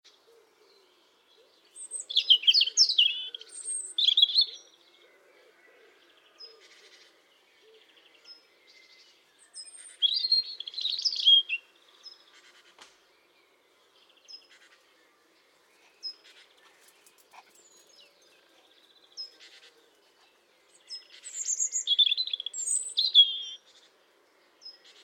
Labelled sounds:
European Robin (Erithacus rubecula)
- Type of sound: song
- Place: Geel, Antwerpen, Vlaanderen, Belgium
- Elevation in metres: 20
- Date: 2020-05-03 18:40